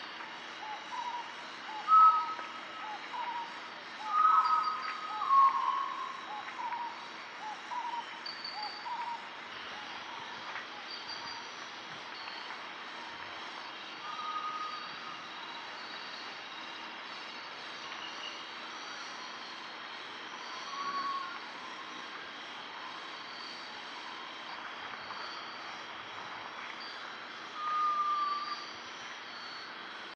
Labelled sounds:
Grey Tinamou (Tinamus tao)
- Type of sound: song